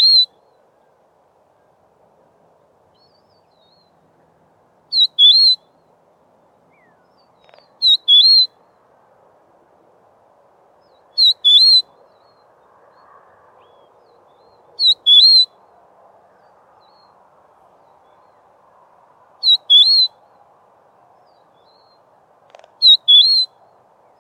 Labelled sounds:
Rufous-naped Lark (Mirafra africana)
- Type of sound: song